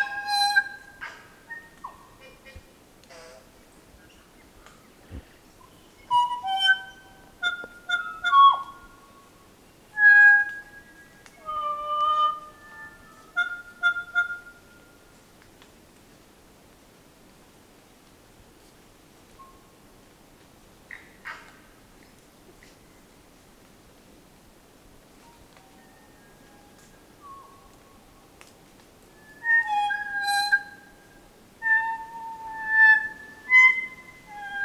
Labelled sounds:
North Island Kokako (Callaeas wilsoni)